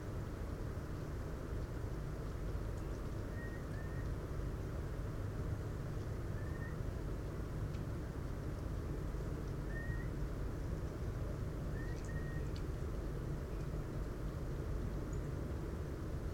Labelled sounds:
Eurasian Curlew (Numenius arquata)
- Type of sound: nocturnal flight call
- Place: Saint-Junien, Haute-Vienne, Nouvelle-Aquitaine, France
- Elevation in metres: 220
- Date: 2024-04-01 01:48
- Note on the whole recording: 1 vol